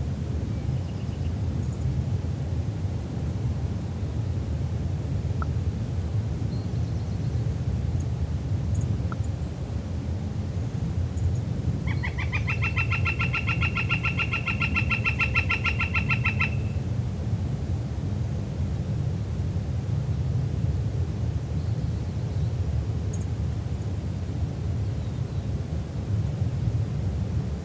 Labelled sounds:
Northern Flicker (Colaptes auratus)
- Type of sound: call